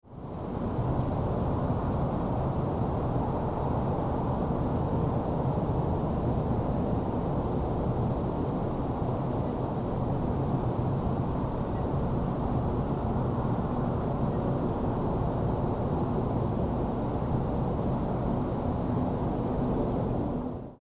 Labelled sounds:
Eurasian Coot (Fulica atra)
- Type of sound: nocturnal flight call
- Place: Pihlajamäki, Helsinki, Uusimaa, Finland
- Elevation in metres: 40
- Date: 2020-04-27 23:28